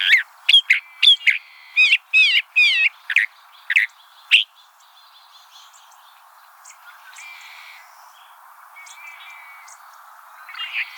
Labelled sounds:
California Thrasher (Toxostoma redivivum)
- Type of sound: song